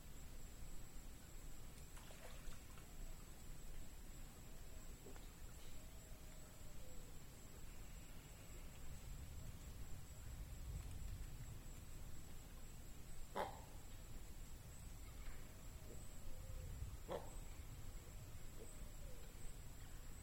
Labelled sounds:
Bare-throated Tiger Heron (Tigrisoma mexicanum)
- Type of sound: call